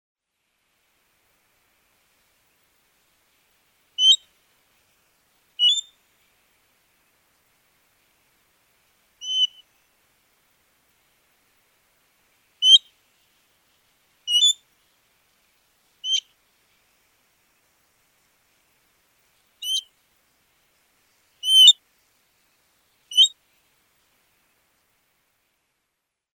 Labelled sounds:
Magellanic Oystercatcher (Haematopus leucopodus)
- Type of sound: alarm call
- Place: Laguna Nimez, El Calafate, Santa Cruz, Argentina